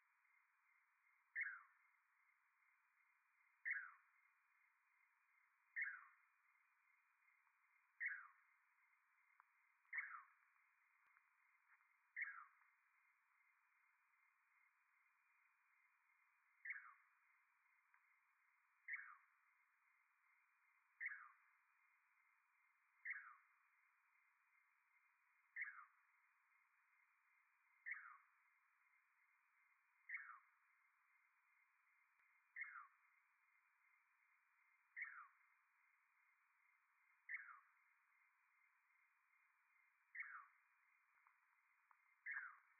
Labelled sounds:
Eared Poorwill (Nyctiphrynus mcleodii)